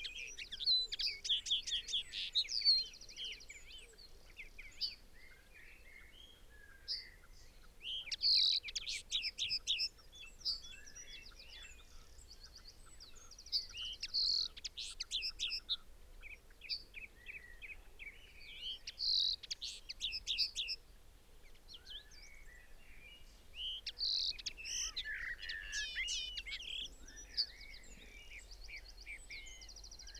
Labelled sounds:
Common Linnet (Linaria cannabina)
- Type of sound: song